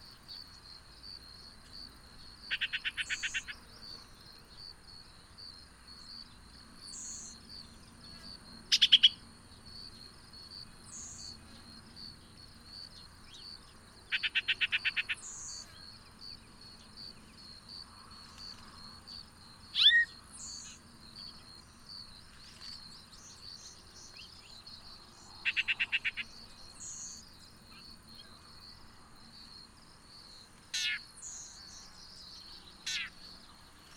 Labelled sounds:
Yellow-breasted Chat (Icteria virens)
- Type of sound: song